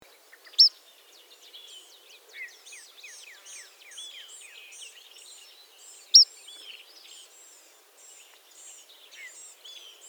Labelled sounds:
Vermilion Flycatcher (Pyrocephalus obscurus)
- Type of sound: call
- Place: near Rocksprings, Edwards Co., Texas, United States
- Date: 2009-05-29 20:00
- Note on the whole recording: calls from a male on an overhead powerline